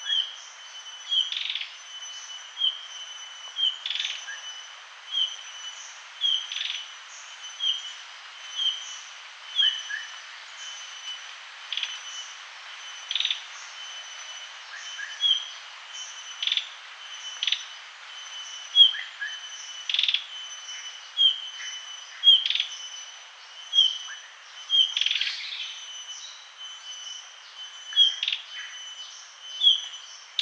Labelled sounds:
Yellow-rumped Flycatcher (Ficedula zanthopygia)
- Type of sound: call